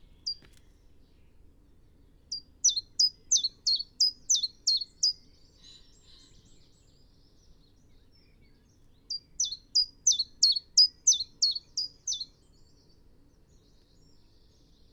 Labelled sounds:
Common Chiffchaff (Phylloscopus collybita)
- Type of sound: song
- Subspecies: collybita
- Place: Ryedale District (near West Lutton), North Yorkshire, England, United Kingdom
- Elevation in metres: 110
- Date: 2024-04-10 05:56